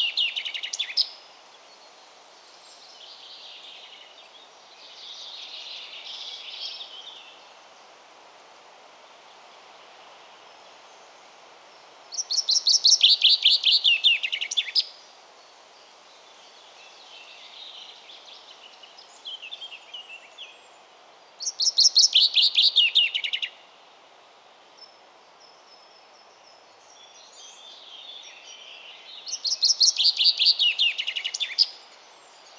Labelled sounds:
Common Chaffinch (Fringilla coelebs)
- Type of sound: song